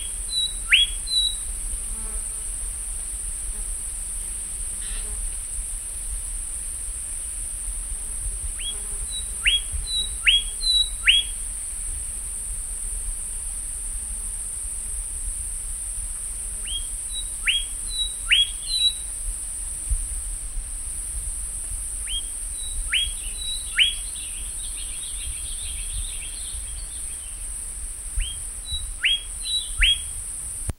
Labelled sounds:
Rusty-breasted Whistler (Pachycephala fulvotincta)
- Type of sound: song